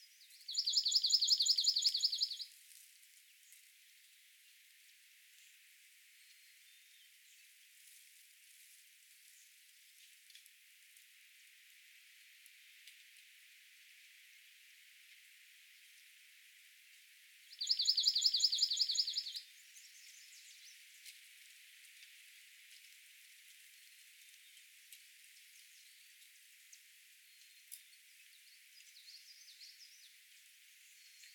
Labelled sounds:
Swamp Sparrow (Melospiza georgiana)
- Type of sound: song
- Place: Great SWamp NWR, Morris County, New Jersey, United States
- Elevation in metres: 70
- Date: 2022-04-29 08:00